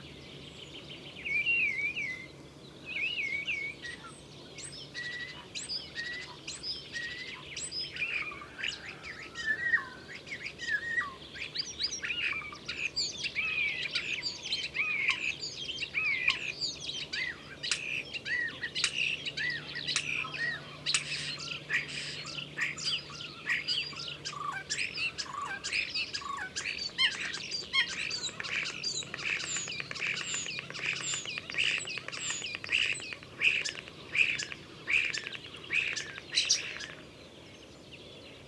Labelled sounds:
Common Starling (Sturnus vulgaris)
- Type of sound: song
- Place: Penderi, Valles pagasts, Latvia
- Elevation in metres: 40
- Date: 2006-04-08 09:38